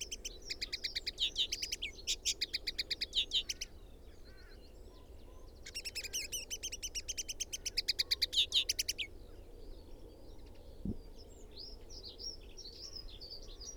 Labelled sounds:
Common Linnet (Linaria cannabina)